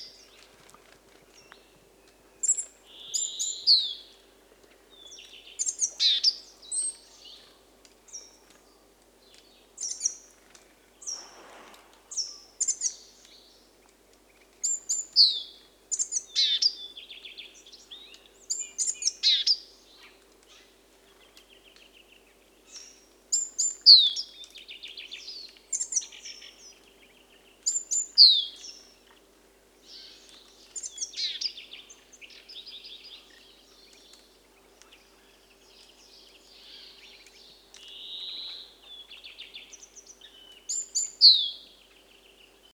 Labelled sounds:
Grey-headed Chickadee (Poecile cinctus)
- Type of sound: call